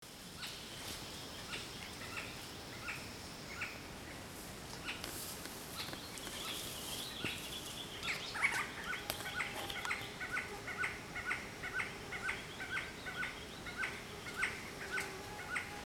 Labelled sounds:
Resplendent Quetzal (Pharomachrus mocinno)
- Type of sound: song
- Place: Parque Nacional Sierra de Agalta, Honduras
- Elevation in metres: 1685
- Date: 2012-05-14